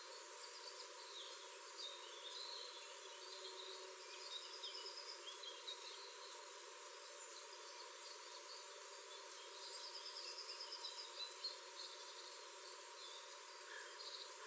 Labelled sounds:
Eurasian Blackcap (Sylvia atricapilla)
- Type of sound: song